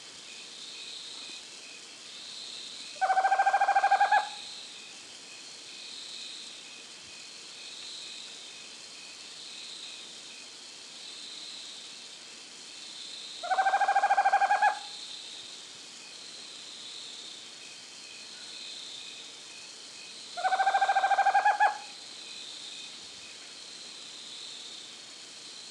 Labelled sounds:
Tropical Screech Owl (Megascops choliba)
- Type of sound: song